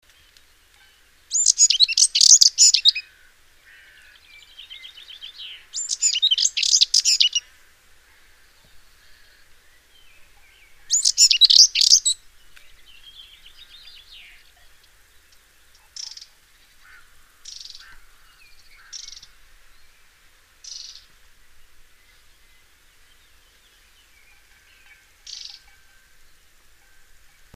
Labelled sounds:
Moltoni's Warbler (Curruca subalpina)
- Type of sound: call, song
- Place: Galéria, Haute-Corse, Corsica, France
- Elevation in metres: 40
- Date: 2012-05-23 10:00